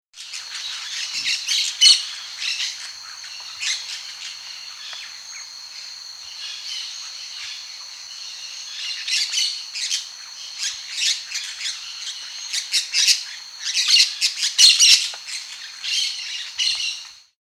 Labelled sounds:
Cobalt-winged Parakeet (Brotogeris cyanoptera)